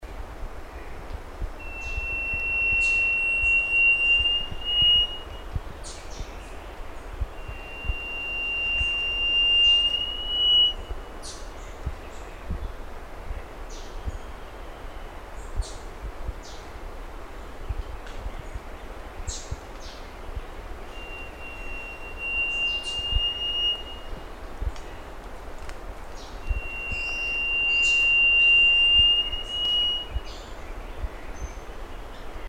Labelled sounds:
Black-and-gold Cotinga (Lipaugus ater)
- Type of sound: song
- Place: Estrada das Agulhas Negras, Parque Nacional Itatiaia, Itamonte, Minas Gerais, Brazil
- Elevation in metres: 1900
- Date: 2013-01-20 09:30